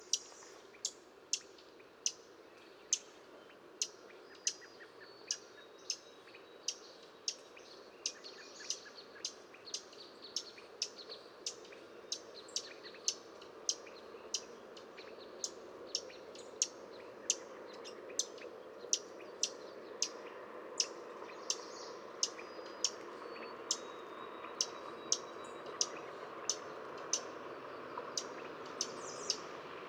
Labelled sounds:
Lincoln's Sparrow (Melospiza lincolnii)
- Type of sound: call
- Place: Domano Park, Canada
- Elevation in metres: 600
- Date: 2022-07-07 07:30